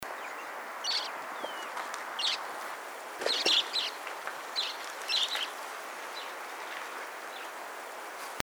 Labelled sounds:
Mountain Parakeet (Psilopsiagon aurifrons)
- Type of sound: call
- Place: Santa Eulalia Rd below San Pedro de Casta, Lima dept., Peru
- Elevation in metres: 2150
- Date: 2012-06-02 10:00
- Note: Natural calls from a flyby pair over arid slopes